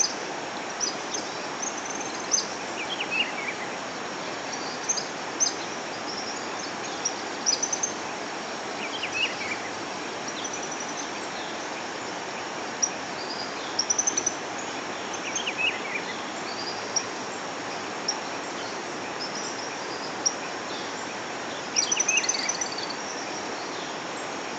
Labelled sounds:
Cattle Tyrant (Machetornis rixosa)
- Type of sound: song